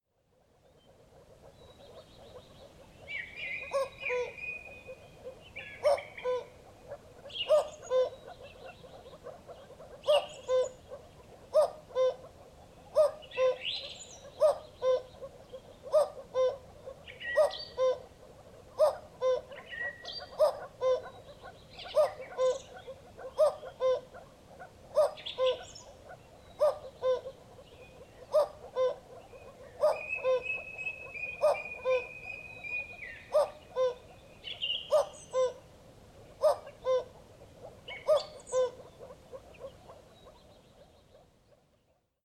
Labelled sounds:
Common Cuckoo (Cuculus canorus)
- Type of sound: song
- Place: Malå Municipality, Västerbottens län, Sweden
- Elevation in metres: 380
- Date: 2020-05-25 22:00